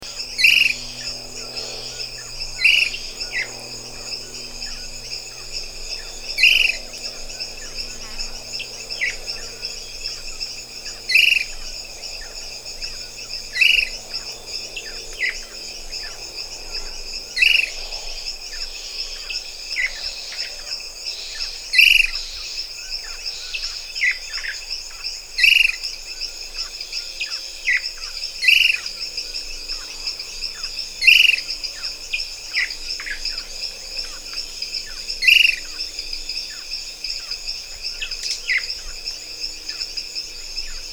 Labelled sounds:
Short-crested Flycatcher (Myiarchus ferox)
- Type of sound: canto
- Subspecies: ferox
- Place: Ramal do Penha - MD, Porto Velho-RO, Rondônia, Brazil
- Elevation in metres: 110
- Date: 2015-11-07 17:55